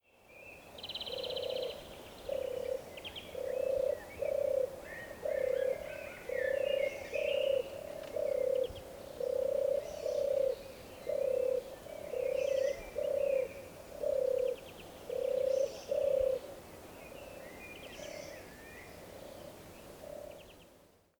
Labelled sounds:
European Turtle Dove (Streptopelia turtur)
- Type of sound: song
- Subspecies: arenicola
- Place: Forêt du Remel, Menzel Jemil, Gouvernorat de Bizerte, Tunisia
- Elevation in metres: 20
- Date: 2015-05-11 18:30